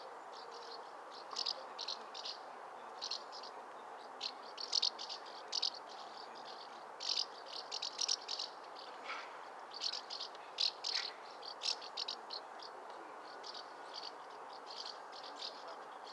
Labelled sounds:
Common House Martin (Delichon urbicum)
- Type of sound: flight call